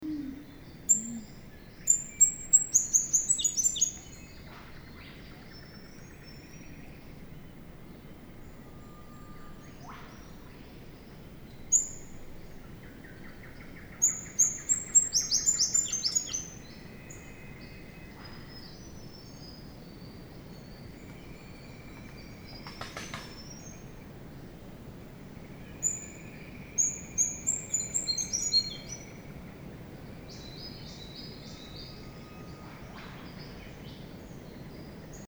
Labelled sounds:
Rufous Fantail (Rhipidura rufifrons)
- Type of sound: song
- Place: Upper Horseshoe Creek, Kyogle Council, New South Wales, Australia
- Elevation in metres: 1100
- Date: 2019-11-01 07:00